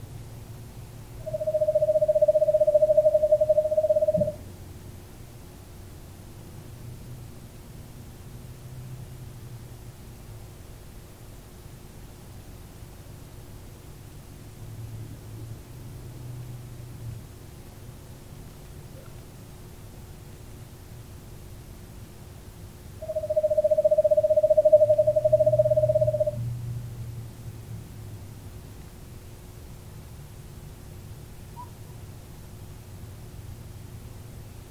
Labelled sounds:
Eastern Screech Owl (Megascops asio)
- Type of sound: call
- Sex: male
- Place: mount orab, ohio, United States
- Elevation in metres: 300
- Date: 2021-02-27 20:00
- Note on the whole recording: Mature sycamore trees and other hardwoods line a running creek with agricultural fields surrounding. Noise training / reduction and amplification used on the audio. Calls continued for more than 30 minutes